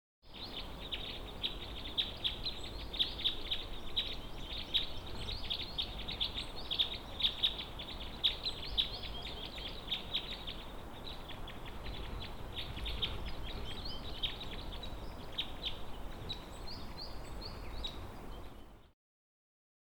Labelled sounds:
Red Crossbill (Loxia curvirostra)
- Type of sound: flight call
- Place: Gmina Lipowiec Kościelny, mławski, mazowieckie, Poland
- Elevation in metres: 160
- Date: 2014-02-14 09:30